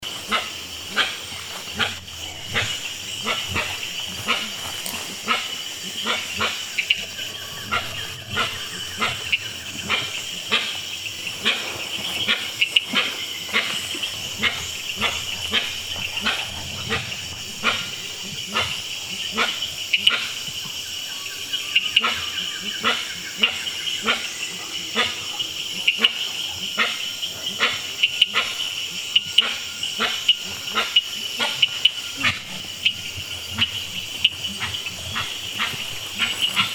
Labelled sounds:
Pale-winged Trumpeter (Psophia leucoptera)
- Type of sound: alarm call
- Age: adult
- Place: Manu NP (Reserved Zone), Peru
- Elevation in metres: 340
- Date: 2019-09-30 05:22
- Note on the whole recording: Small group